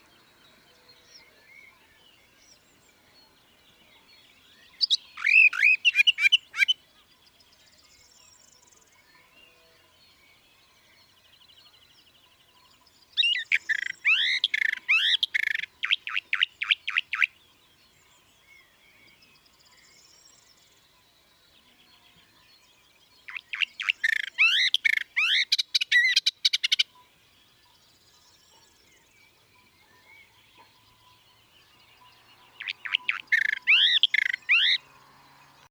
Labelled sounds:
Eastern Orphean Warbler (Curruca crassirostris)
- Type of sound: song